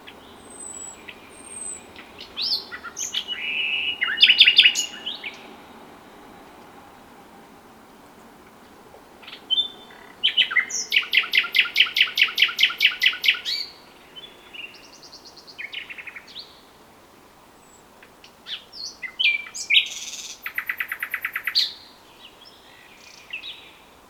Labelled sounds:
Common Nightingale (Luscinia megarhynchos)
- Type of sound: song